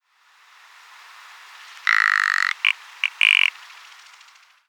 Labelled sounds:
Rock Ptarmigan (Lagopus muta)
- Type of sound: flight call, song
- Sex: male
- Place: Stekenjokk, Lappland, Sweden
- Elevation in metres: 800
- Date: 2016-06-13 03:30